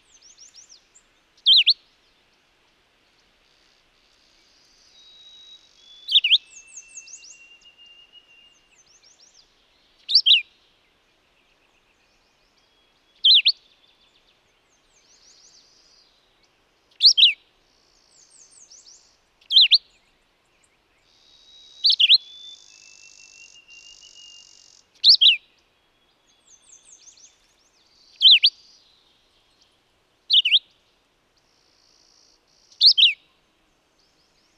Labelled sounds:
Philadelphia Vireo (Vireo philadelphicus)
- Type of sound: song